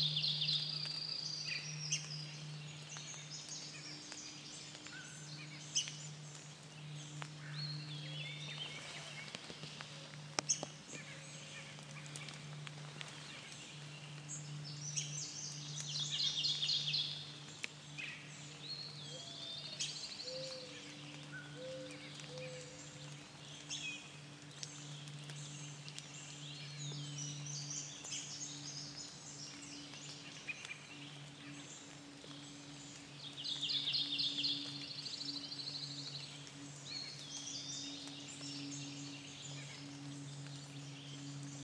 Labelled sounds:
Red-cockaded Woodpecker (Leuconotopicus borealis)
- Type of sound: call